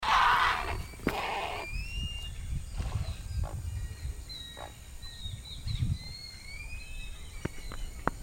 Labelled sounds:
Great Blue Heron (Ardea herodias)
- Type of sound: alarm call, flight call
- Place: La Ensenada, Santa Bárbara, Honduras
- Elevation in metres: 650
- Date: 2016-02-01 07:30